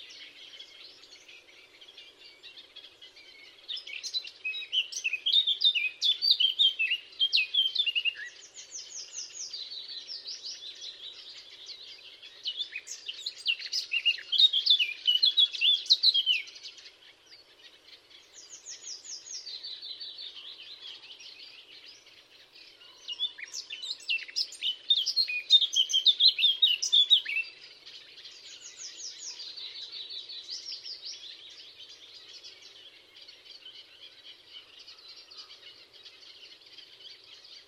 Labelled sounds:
Eurasian Blackcap (Sylvia atricapilla)
- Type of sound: song